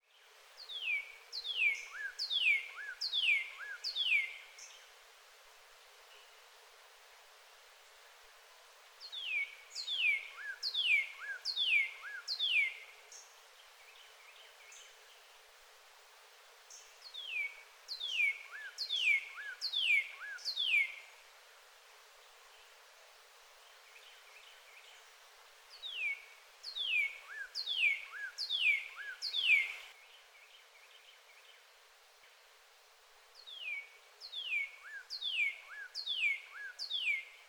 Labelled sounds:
Northern Cardinal (Cardinalis cardinalis)
- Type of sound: song
- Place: Sewanee, Franklin County, Tennessee, United States
- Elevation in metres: 580
- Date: 2007-04-24 18:11